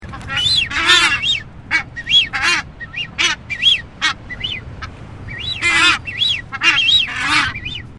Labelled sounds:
Nazca Booby (Sula granti)
- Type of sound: song
- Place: Isla Española, Galapagos, Ecuador
- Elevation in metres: 10
- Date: 2011-04-09 08:09
- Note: Whistly bleating from a pair of birds right next to the tourist trail